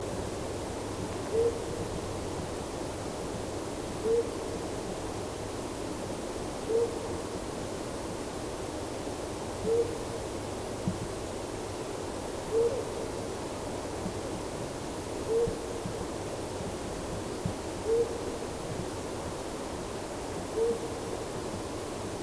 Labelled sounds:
Flammulated Owl (Psiloscops flammeolus)
- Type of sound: call
- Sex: male
- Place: Buckhorn Campground, San Gabriel Mountains, Los Angeles County, California, United States
- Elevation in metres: 2000
- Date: 2016-04-29 21:32
- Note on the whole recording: Recorded in a thick forest on a north facing slope in an area with a flowing brook. Incense cedar, sugar pine, Jeffrey pine, white fir, white alder, canyon live oak. Equipment: Sony PCM-M10, Sennheiser ME62, and a Telinga 22 inch dish. Modifications to the file: cropped